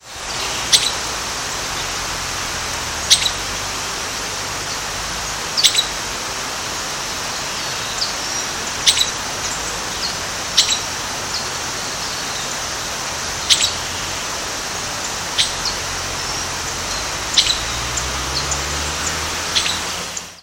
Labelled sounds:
Streaked Flycatcher (Myiodynastes maculatus)
- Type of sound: call
- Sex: male
- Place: Vale do Quilombo, Gramado, Rio Grande do Sul state, Brazil
- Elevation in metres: 600
- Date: 2013-10-31 09:00